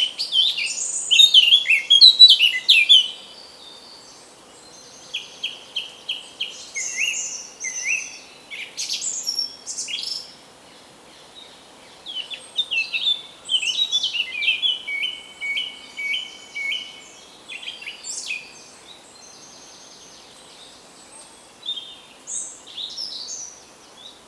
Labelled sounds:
Eurasian Blackcap (Sylvia atricapilla)
- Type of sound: song